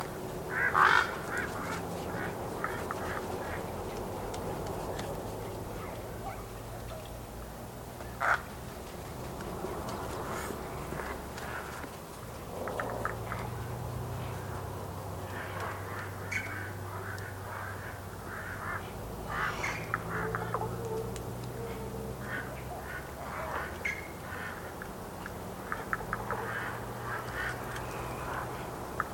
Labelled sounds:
Chihuahuan Raven (Corvus cryptoleucus)
- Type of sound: call
- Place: Lázaro Cárdenas, Chihuahua, Mexico
- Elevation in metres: 1200
- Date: 2005-03-20 14:00